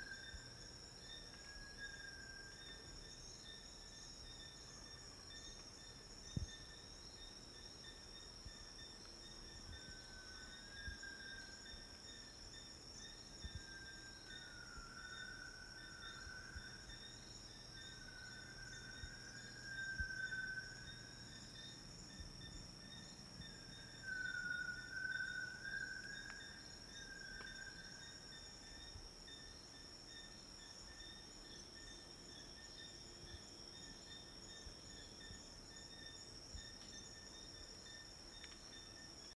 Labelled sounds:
Variegated Tinamou (Crypturellus variegatus)
- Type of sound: song